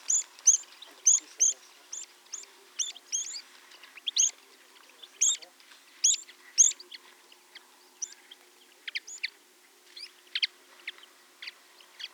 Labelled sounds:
European Rock Pipit (Anthus petrosus)
- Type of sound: alarm call, call, flight call
- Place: Cayeux-sur-Mer, Somme, Hauts-de-France, France
- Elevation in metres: 0
- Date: 2018-10-14 08:00